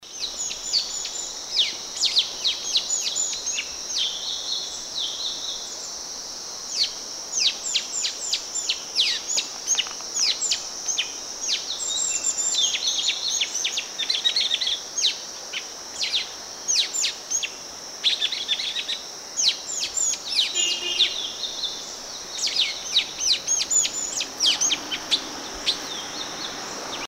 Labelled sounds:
Orange-bellied Leafbird (Chloropsis hardwickii)
- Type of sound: call, song
- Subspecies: hardwickii
- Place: Sengor, Bhutan
- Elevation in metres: 3000
- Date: 2012-11-13 14:00
- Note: Female or juvenile plumaged bird calling from the top of a tree in mixed forest next to the road